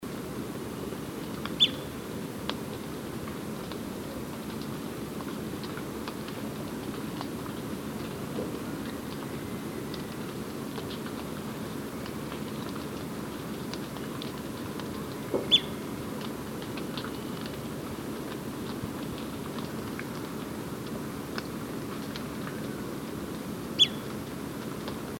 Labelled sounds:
Pale-edged Flycatcher (Myiarchus cephalotes)
- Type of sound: call
- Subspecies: cephalotes
- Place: Zamora-Chinchipe: Chinapinza at 1700 m, Ecuador
- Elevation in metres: 1700
- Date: 1990-09-13